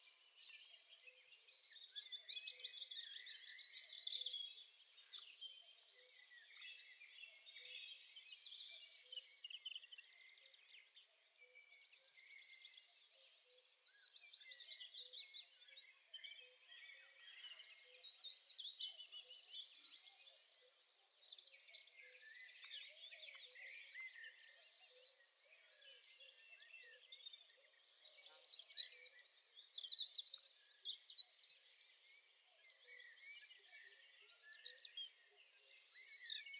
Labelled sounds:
Tree Pipit (Anthus trivialis)
- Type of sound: alarm call
- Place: Rochefort-en-Yvelines, Yvelines, Île-de-France, France
- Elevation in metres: 110
- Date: 2020-05-16 21:00